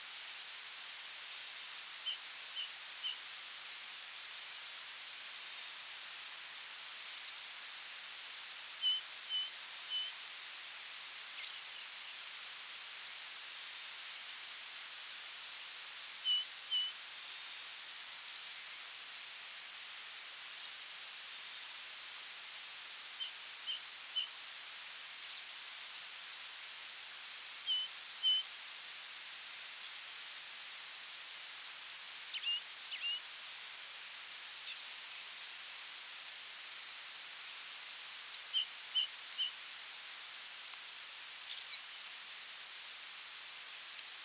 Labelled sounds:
Ring Ouzel (Turdus torquatus)
- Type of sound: song